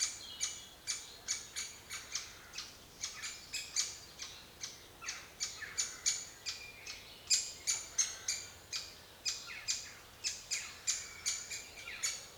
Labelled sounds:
Great Spotted Woodpecker (Dendrocopos major)